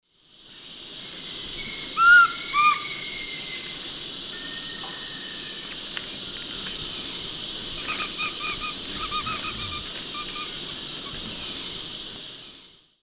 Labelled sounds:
Large-headed Flatbill (Ramphotrigon megacephalum)
- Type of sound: call, song
- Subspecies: pectorale
- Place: Napo: Río Hollín 17 road km NE Archidona, Ecuador
- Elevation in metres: 750